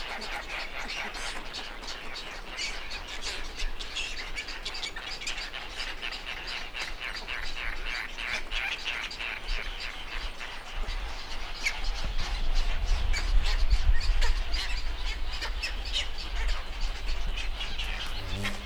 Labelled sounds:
Western Cattle Egret (Bubulcus ibis)